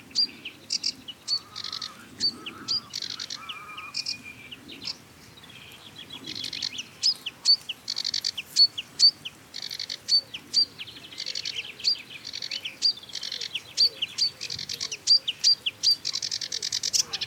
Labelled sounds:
Sedge Warbler (Acrocephalus schoenobaenus)
- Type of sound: song